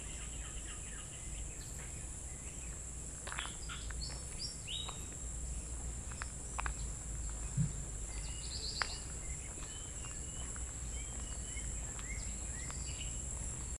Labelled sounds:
Bold-striped Tit-Babbler (Mixornis bornensis)
- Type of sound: call
- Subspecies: bornensis
- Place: MJC Forest edge, Bahagian Kuching, Sarawak, Malaysia
- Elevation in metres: 10
- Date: 2018-05-30 08:28